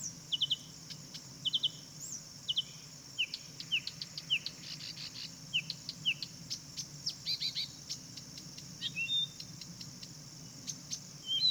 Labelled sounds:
Blyth's Reed Warbler (Acrocephalus dumetorum)
- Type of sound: song